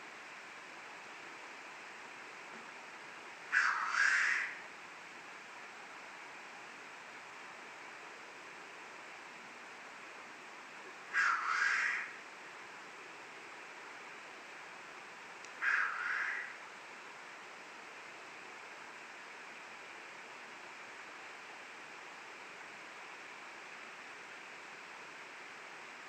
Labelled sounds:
Black Grouse (Lyrurus tetrix)
- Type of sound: song